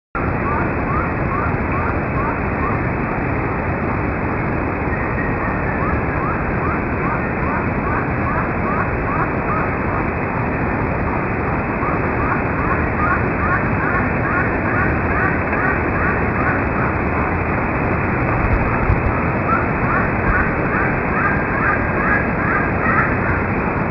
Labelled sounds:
Groove-billed Toucanet (Aulacorhynchus sulcatus)
- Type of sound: song
- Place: Montaña de Sorte, Yaracuy, Venezuela
- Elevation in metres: 750
- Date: 2019-02-10 07:09
- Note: Bosque nublado, época de sequía